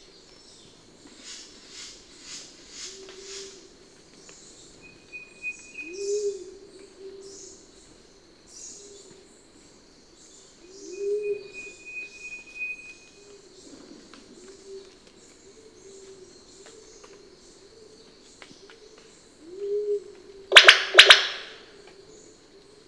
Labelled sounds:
Black Sicklebill (Epimachus fastosus)